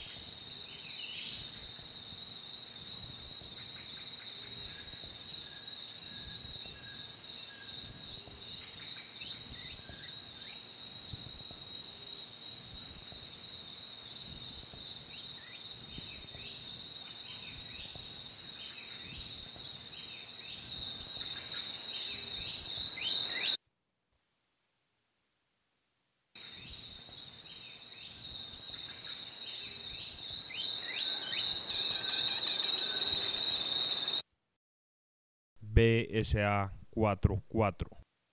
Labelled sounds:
White-tipped Sicklebill (Eutoxeres aquila)